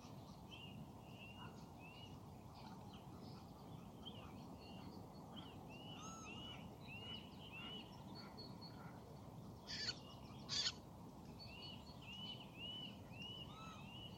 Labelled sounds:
Common Snipe (Gallinago gallinago)
- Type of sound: call